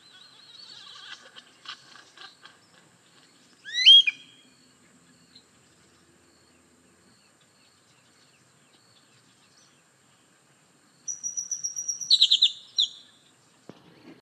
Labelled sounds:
Great-tailed Grackle (Quiscalus mexicanus)
- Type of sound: song